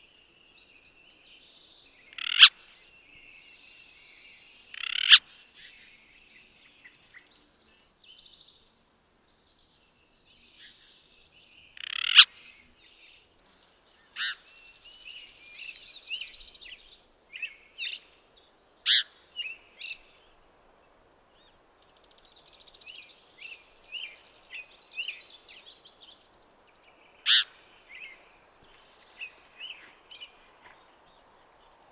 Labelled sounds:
White-throated Flycatcher (Empidonax albigularis)